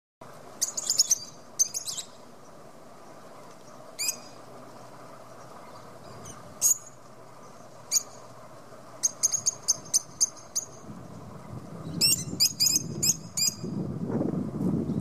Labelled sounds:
Rosy-faced Lovebird (Agapornis roseicollis)
- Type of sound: call
- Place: Phoenix, Maricopa County, Arizona, United States
- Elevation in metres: 340
- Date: 2014-05-06 16:59
- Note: There were some Rosy-faced Lovebird pairs on a Saguaro Cactus in Phoenix, Arizona. No filter used for this recording. Most of the lovebirds were nesting in the cactus